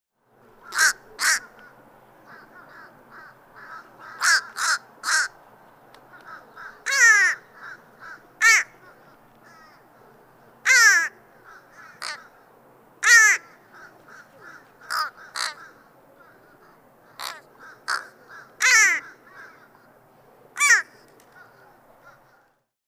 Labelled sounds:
Fish Crow (Corvus ossifragus)
- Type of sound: call
- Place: Sand Point Park, Titusville, Brevard Co, Florida, United States
- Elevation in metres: 0
- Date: 2019-03-08 08:46
- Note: one on pole